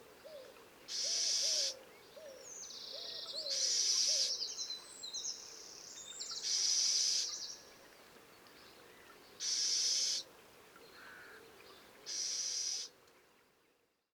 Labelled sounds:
Little Owl (Athene noctua)